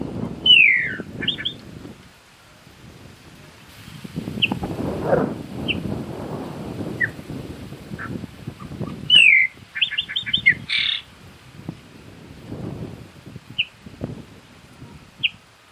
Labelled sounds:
Chopi Blackbird (Gnorimopsar chopi)
- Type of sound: song
- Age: adult
- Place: Setor Samambaia, mata seca, perto da UFG-Agronomia, Goiânia-Goiás, Brazil
- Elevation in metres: 750
- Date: 2020-09-11 9:34